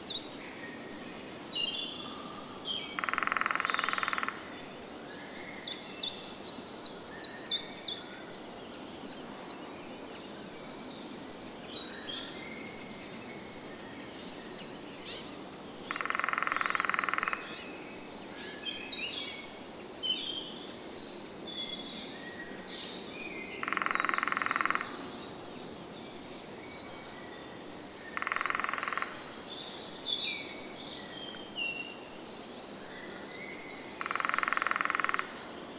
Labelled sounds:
Lesser Spotted Woodpecker (Dryobates minor)
- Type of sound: drumming